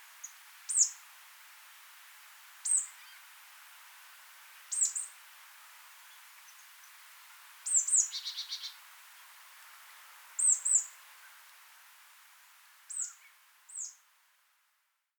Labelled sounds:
Marsh Tit (Poecile palustris)
- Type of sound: call